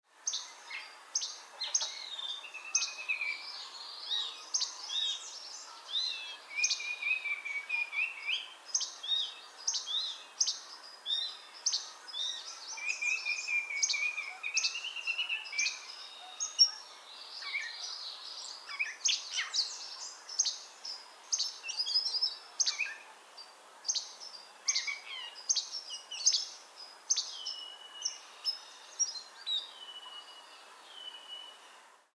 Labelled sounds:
Grey Catbird (Dumetella carolinensis)
- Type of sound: song
- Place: Réserve nationale de faune du cap Tourmente, La Côte-de-Beaupré, Québec, Canada
- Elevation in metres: 0
- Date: 2015-05-17 08:42